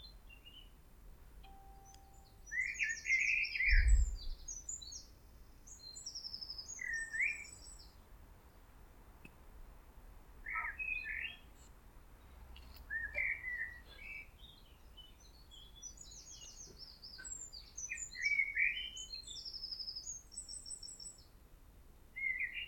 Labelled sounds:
Common Blackbird (Turdus merula)
- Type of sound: song